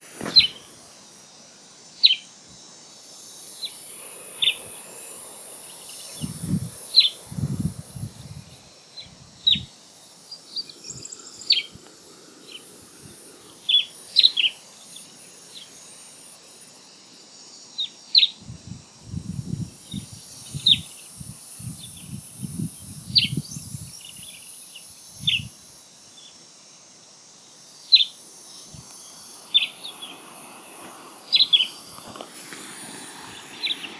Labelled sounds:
Grey Sunbird (Cyanomitra veroxii)
- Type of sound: call
- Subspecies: fischeri
- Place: Matutuíne District, Maputo, Mozambique
- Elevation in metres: 40
- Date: 2014-10-30 09:05